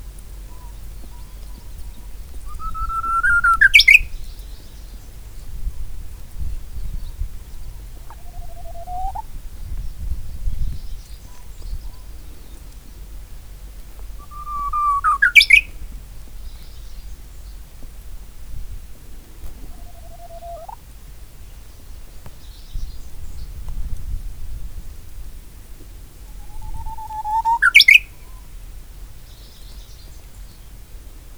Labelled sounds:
Manchurian Bush Warbler (Horornis canturians)
- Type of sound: song